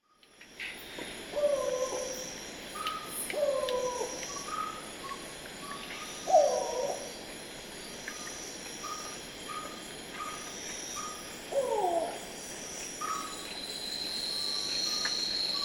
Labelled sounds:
Barred Eagle-Owl (Bubo sumatranus)
- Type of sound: call
- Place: near Borneo Rainforest Lodge, Danum Valley, Sabah, Malaysia
- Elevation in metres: 180
- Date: 2015-07-22 21:00